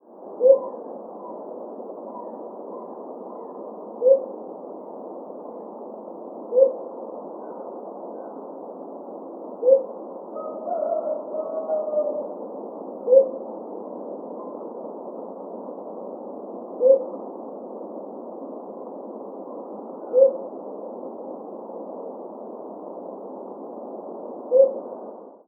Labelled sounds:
Blue-capped Motmot (Momotus coeruliceps)
- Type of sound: Dawn calling, call
- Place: Santuario Bosque de Niebla, Mexico
- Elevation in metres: 1400
- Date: 2016-04-02 06:30